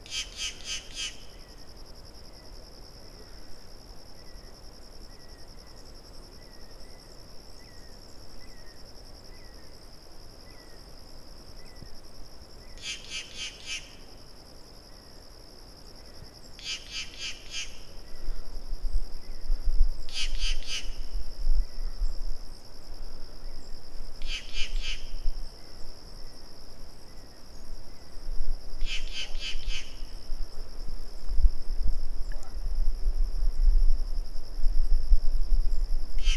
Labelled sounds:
Inca Jay (Cyanocorax yncas)
- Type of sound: song